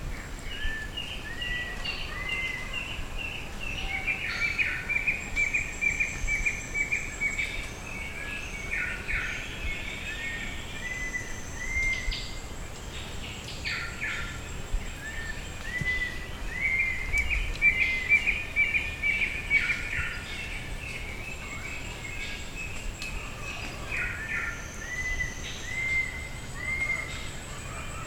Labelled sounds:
Cinnamon Attila (Attila cinnamomeus)
- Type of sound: call
- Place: Anavilhanas Archipelago, Amazonas, Brazil
- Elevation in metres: 10
- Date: 2016-05-14 07:30